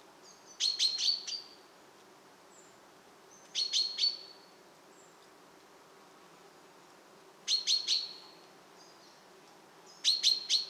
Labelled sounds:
Common Chaffinch (Fringilla coelebs)
- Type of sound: call